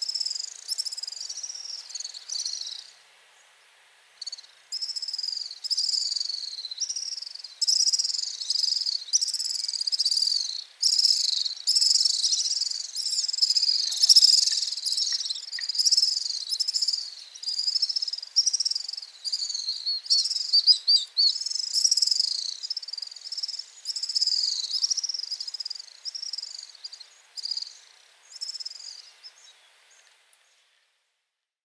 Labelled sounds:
House Swift (Apus nipalensis)
- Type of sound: flight call